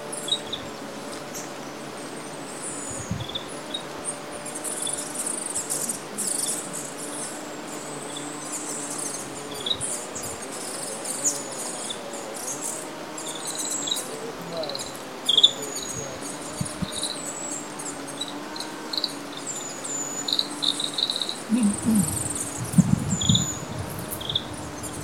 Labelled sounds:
Long-tailed Silky-flycatcher (Ptiliogonys caudatus)